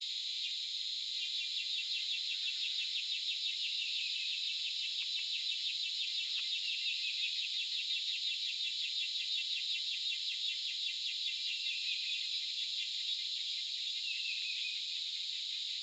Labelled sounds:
Banded Bay Cuckoo (Cacomantis sonneratii)
- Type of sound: call
- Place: Seribu Riam, Murung Raya, Central Kalimantan, Indonesia
- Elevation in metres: 200
- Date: 2014-02-14 06:00